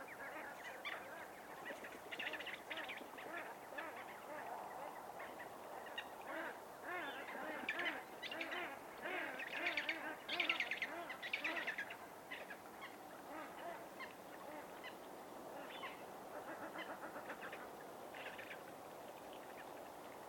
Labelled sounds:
Black-tailed Godwit (Limosa limosa)
- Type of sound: call